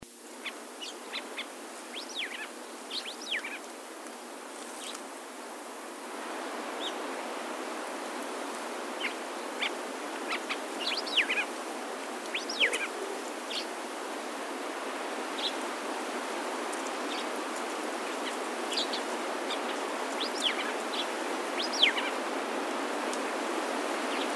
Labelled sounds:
Hawaii Elepaio (Chasiempis sandwichensis)
- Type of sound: call, song
- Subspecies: bryani
- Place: Palila mangagement area, W slope Mauna Kea, Hawai'i (Big Island), Haw, United States
- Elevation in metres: 2000
- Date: 2001-01-01 10:00